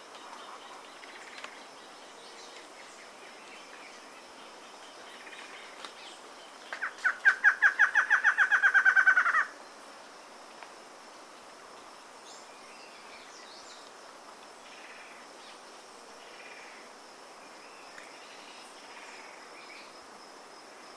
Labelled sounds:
Bar-crested Antshrike (Thamnophilus multistriatus)
- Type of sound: song